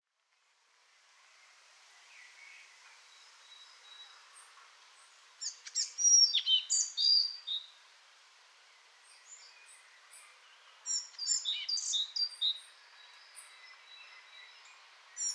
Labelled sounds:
Collared Flycatcher (Ficedula albicollis)
- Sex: male
- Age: adult
- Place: Kräppladalen, Stockholm, Stockholms län, Sweden
- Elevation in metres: 30
- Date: 2022-05-26 09:30